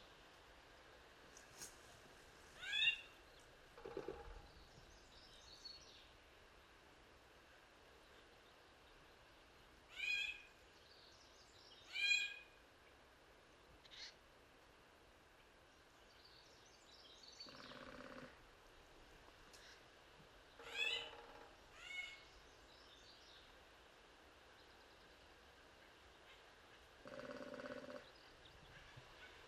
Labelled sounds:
Acorn Woodpecker (Melanerpes formicivorus)